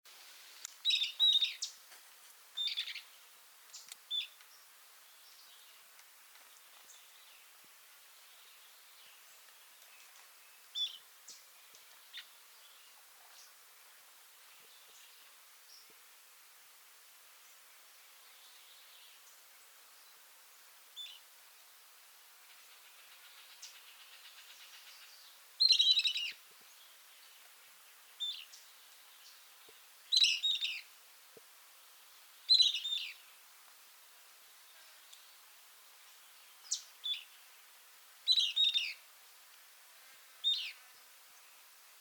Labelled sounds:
Northern Beardless Tyrannulet (Camptostoma imberbe)
- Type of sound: call
- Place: San Bernardino National Wildlife Refuge, Cochise County, Arizona, United States
- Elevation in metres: 1100
- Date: 2006-05-01 09:45
- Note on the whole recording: interaction calls of a pair; long cut divided into two, this the first part